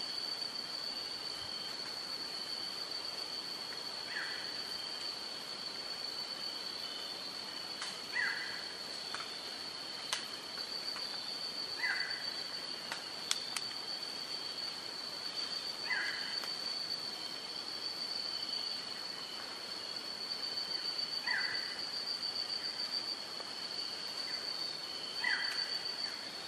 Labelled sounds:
Barred Forest Falcon (Micrastur ruficollis)
- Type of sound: song